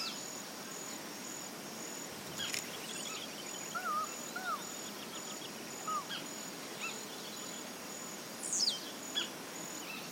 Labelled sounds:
Buckley's Forest Falcon (Micrastur buckleyi)
- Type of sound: song